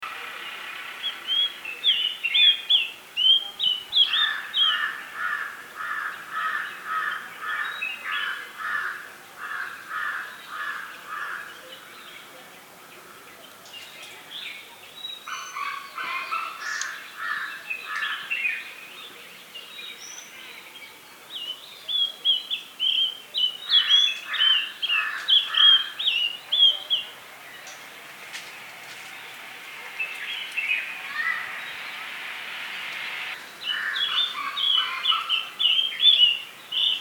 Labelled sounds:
Nilgiri Flycatcher (Eumyias albicaudatus)
- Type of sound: song
- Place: Doddabatta area, Ooty, Nilgiris, Tamil Nadu, India
- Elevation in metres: 2600
- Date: 2016-02-07 07:39